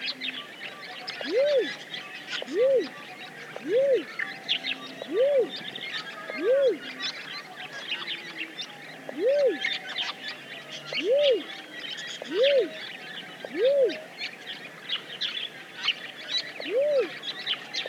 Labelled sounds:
Crested Pigeon (Ocyphaps lophotes)
- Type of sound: song